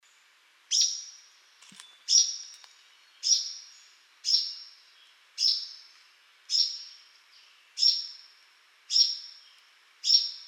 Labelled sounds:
Tawny-throated Leaftosser (Sclerurus mexicanus)
- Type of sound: call
- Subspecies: mexicanus
- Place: Canada Honda, near El Triunfo, Chiapas, Mexico
- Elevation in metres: 1400
- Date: 2015-03-27 07:46